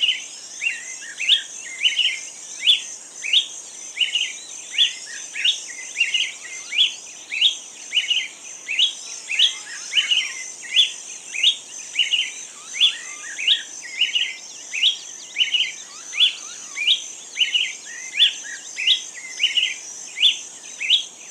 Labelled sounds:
Brazilian Tanager (Ramphocelus bresilia)
- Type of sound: dawn song